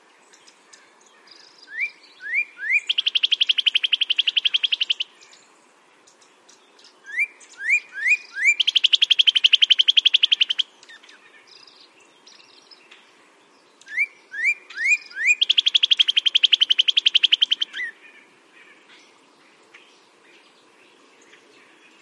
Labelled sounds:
Northern Cardinal (Cardinalis cardinalis)
- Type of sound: song